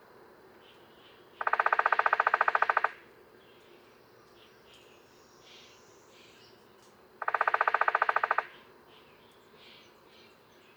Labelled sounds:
Downy Woodpecker (Dryobates pubescens)
- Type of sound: drumming